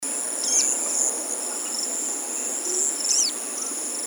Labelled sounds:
Red-throated Pipit (Anthus cervinus)
- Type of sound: call
- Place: Ang Trapeang Thmaw, Cambodia
- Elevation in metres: 20
- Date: 2013-03-14 07:00